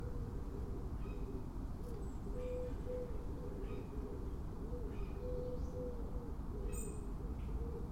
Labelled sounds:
Grey Heron (Ardea cinerea)
- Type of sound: call, flight call
- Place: Great Britain (near London), Greater London, England, United Kingdom
- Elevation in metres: 70
- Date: 2020-08-18 06:00